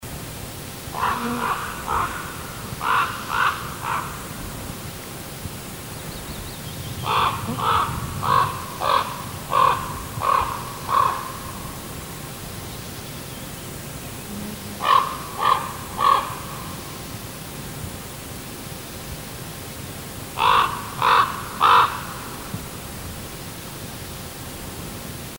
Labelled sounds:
Northern Raven (Corvus corax)
- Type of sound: call
- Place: Hetta, Finland
- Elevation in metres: 300
- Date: 1982-07-10